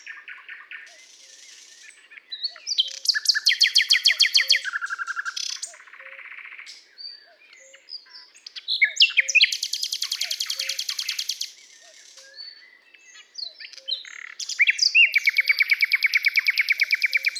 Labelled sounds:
Common Nightingale (Luscinia megarhynchos)
- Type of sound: song